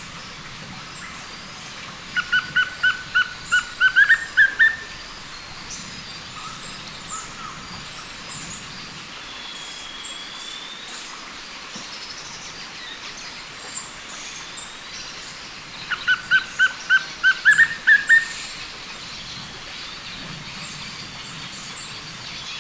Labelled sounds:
Wing-barred Piprites (Piprites chloris)
- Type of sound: canto